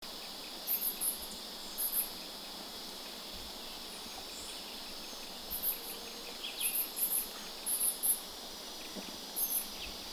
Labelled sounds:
Black Jacobin (Florisuga fusca)
- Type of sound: song
- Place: Itanagra, Bahia, Brazil
- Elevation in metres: 50
- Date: 2014-03-25 06:00
- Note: FCF0786 - Fonoteca Casa da Floresta